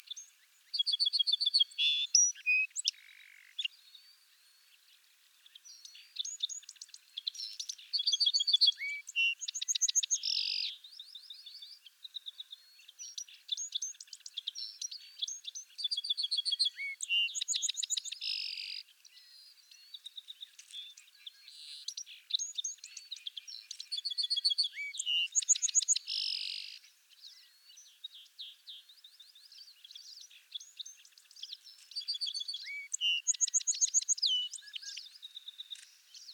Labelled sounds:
Song Sparrow (Melospiza melodia)
- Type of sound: song
- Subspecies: mexicana
- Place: Parque Estatal Sierra Morelos, Toluca de Lerdo, Toluca, Estado de México, Mexico
- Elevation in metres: 2700
- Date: 2022-02-14 08:00